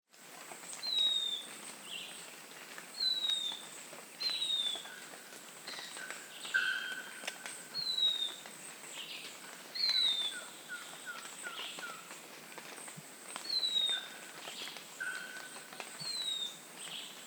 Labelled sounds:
Unicolored Antwren (Myrmotherula unicolor)
- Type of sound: song
- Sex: male
- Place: Ubatuba, SP. Folha Seca, Brazil
- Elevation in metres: 10
- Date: 2010-12-28 16:30